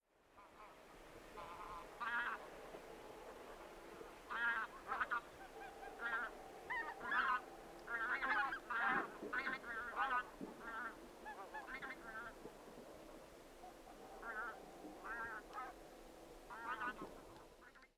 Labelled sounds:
Tundra Bean Goose (Anser serrirostris)
- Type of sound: flight call
- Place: Kanaküla, Saarde Parish, Pärnu maakond, Estonia
- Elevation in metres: 40
- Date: 2020-03-22 16:00